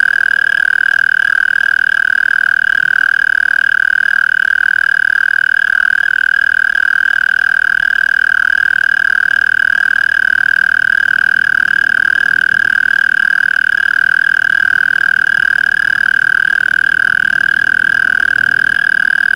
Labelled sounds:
European mole cricket (Gryllotalpa gryllotalpa)
- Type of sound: calling song
- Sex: male
- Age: adult
- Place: Polder Elsgeest, Netherlands
- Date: 1993-05-18 22:10
- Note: met auto en koeien, op 0,2m, 12,5°C